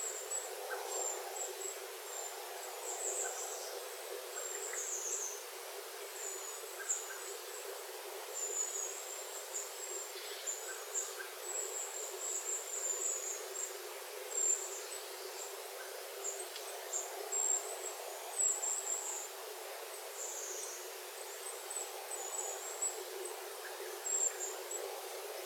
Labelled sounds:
Long-tailed Tit (Aegithalos caudatus)